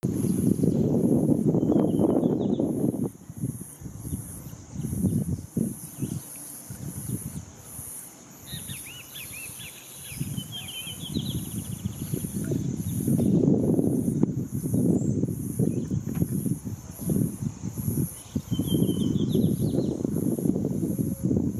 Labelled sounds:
Lined Seedeater (Sporophila lineola)
- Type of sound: song
- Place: Arroyo Leyes, La Capital, Santa Fe, Argentina
- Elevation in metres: 20
- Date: 2022-02-15 10:30